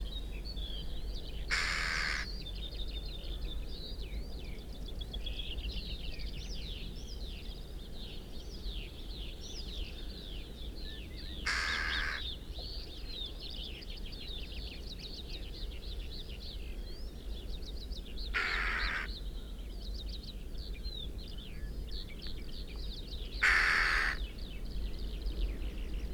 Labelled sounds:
Western Jackdaw (Coloeus monedula)
- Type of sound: call
- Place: Ryedale District (near West Lutton), North Yorkshire, England, United Kingdom
- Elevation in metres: 110
- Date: 2017-05-26 06:48
- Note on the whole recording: Jackdaw call ... not filtered ... parabolic ... not filtered ... recorded close to nest site